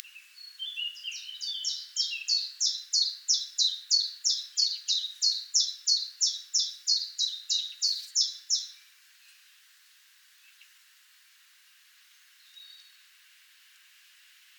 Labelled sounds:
Common Chiffchaff (Phylloscopus collybita)
- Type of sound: song
- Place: Sausset Park (near Aulnay-sous-Bois), Seine-Saint-Denis, Île-de-France, France
- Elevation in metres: 70
- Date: 2022-04-20 17:30